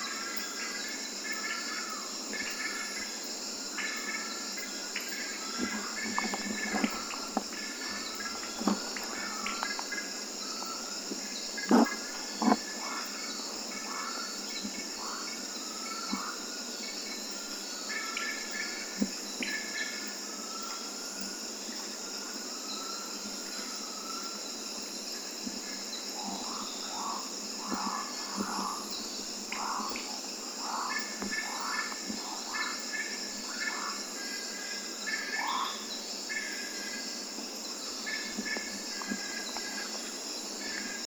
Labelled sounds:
Blackish Nightjar (Nyctipolus nigrescens)